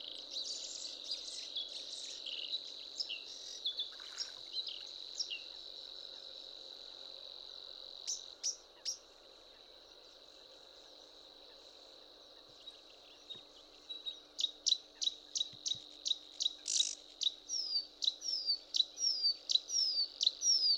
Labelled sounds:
Bluethroat (Luscinia svecica)